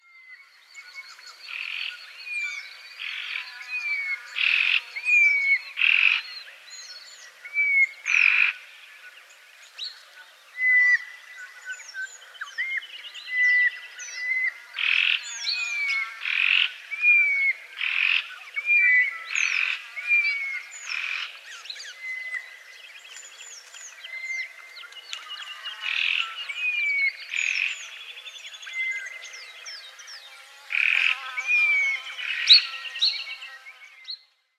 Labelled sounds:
White-winged Chough (Corcorax melanorhamphos)
- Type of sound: call, song
- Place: Gluepot, South Australia, Australia
- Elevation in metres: 70
- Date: 2016-08-31 16:00